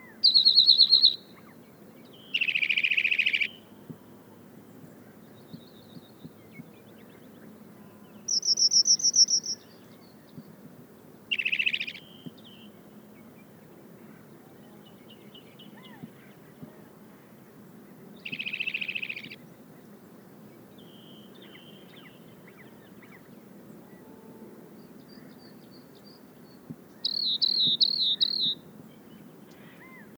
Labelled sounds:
Rock Wren (Salpinctes obsoletus)
- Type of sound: song